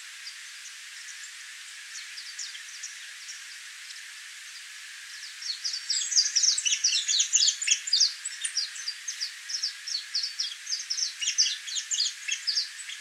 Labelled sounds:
Chestnut-bellied Flowerpiercer (Diglossa gloriosissima)
- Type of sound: song